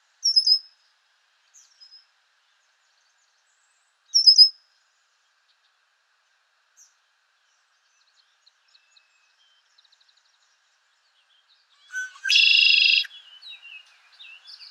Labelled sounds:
Red-winged Blackbird (Agelaius phoeniceus)
- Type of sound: call, song
- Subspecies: phoeniceus
- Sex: male
- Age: adult
- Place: Tawas Point State Park (near East Tawas), Iosco County, Michigan, United States
- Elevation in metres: 180
- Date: 2023-05-19 07:04
- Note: perched male, a couple of calls and a song; good, but short